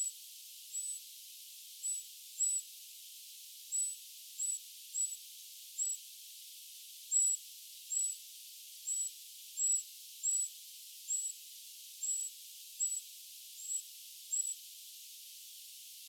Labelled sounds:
Goldcrest (Regulus regulus)
- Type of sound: call